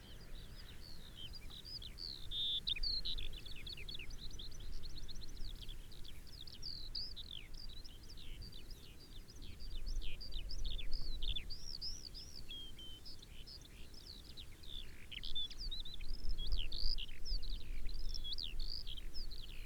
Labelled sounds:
Eurasian Skylark (Alauda arvensis)
- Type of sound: song
- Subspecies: arvensis
- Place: Ryedale District (near West Lutton), North Yorkshire, England, United Kingdom
- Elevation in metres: 110
- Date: 2021-06-11 06:47